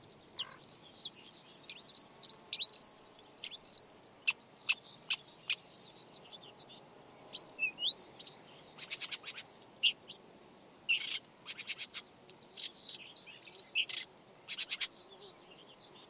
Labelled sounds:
Red-backed Shrike (Lanius collurio)